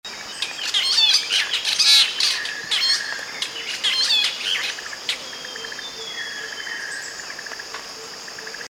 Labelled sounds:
Fanti Drongo (Dicrurus atactus)
- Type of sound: song
- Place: Kakum NP (walkway), Ghana
- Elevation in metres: 220
- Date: 2016-04-06